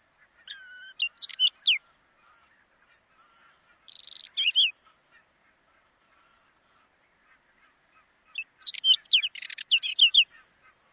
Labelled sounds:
Whinchat (Saxicola rubetra)